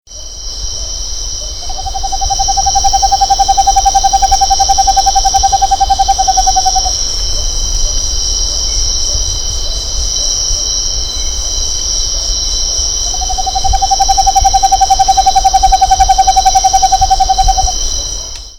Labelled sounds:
Black-capped Screech Owl (Megascops atricapilla)
- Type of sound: song
- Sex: male
- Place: Fazenda Angelim, Ubatuba SP, Brazil
- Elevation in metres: 30
- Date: 2007-11-30 21:00